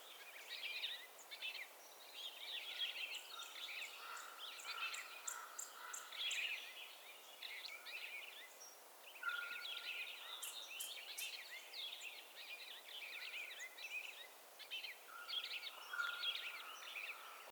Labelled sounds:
Cassin's Finch (Haemorhous cassinii)